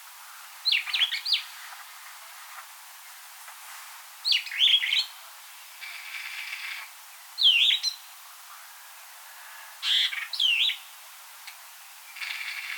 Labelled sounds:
Superb Starling (Lamprotornis superbus)
- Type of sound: song